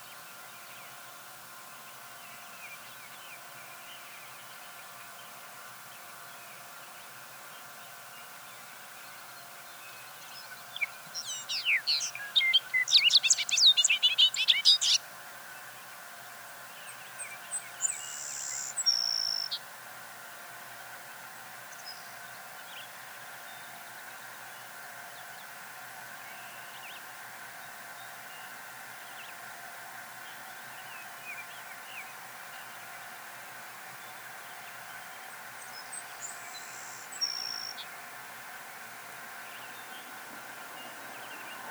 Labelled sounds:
Bobolink (Dolichonyx oryzivorus)
- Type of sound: song